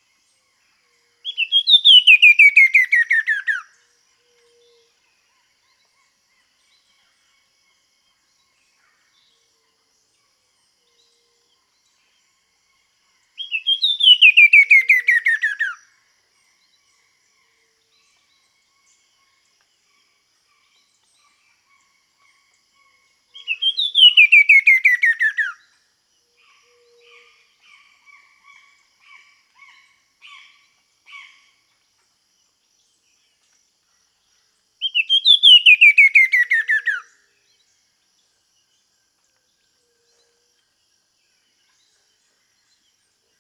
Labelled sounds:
Sumichrast's Wren (Hylorchilus sumichrasti)
- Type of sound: song